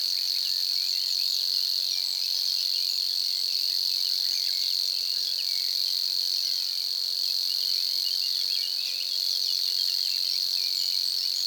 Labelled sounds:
Savi's Warbler (Locustella luscinioides)